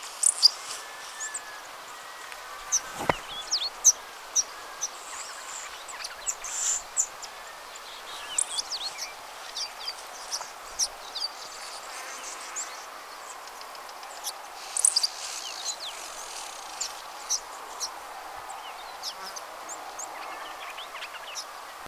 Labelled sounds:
Yellow-mantled Widowbird (Euplectes macroura)
- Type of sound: song